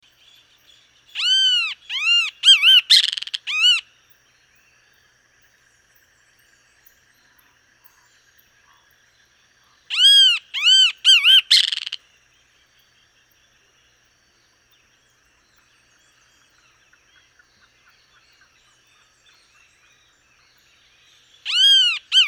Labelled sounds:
Great Kiskadee (Pitangus sulphuratus)
- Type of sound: dawn song
- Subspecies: maximiliani
- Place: Pousada Piuval, Transpantaneira km 12, MT, Brazil
- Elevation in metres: 120
- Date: 2012-10-12 05:20
- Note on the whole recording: natural vocalization; dawn song from a bird perched near the top of a large bush at the edge of the pousada